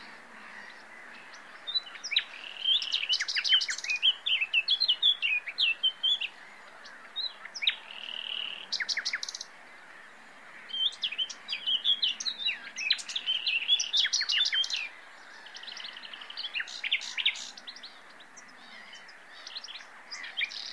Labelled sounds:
Common Nightingale (Luscinia megarhynchos)
- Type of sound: song